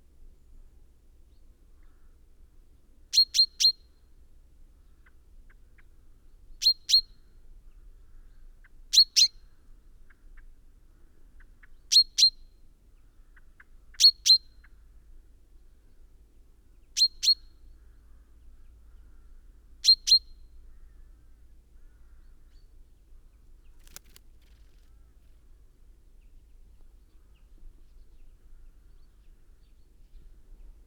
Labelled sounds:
Common Chaffinch (Fringilla coelebs)
- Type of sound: call